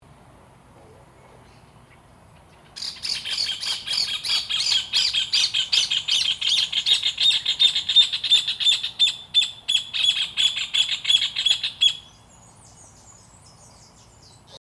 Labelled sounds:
Rufous Hornero (Furnarius rufus)
- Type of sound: song
- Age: adult
- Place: Hotel Pantanal Mato Grosso, Poconé, Mato Grosso, Brazil
- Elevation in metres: 110
- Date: 2023-09-18 11:30
- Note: On edge of pastureland near nest, about 10m away